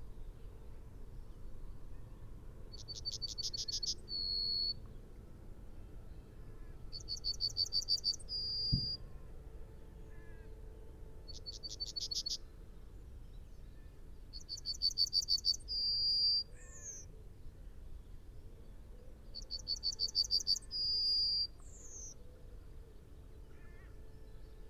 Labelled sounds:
Yellowhammer (Emberiza citrinella)